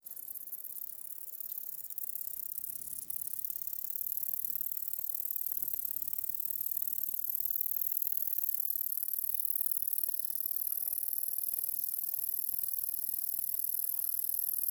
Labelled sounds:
Large Saw-tailed Bush-cricket (Polysarcus denticauda)
- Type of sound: calling song
- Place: Bagnères-de-Luchon, Haute-Garonne, Occitanie, France
- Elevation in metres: 1700
- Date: 2023-08-06 13:00